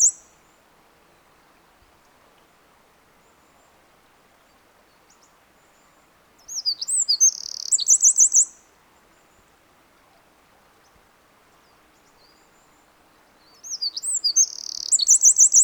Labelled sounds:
Eurasian Wren (Troglodytes troglodytes)
- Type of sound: song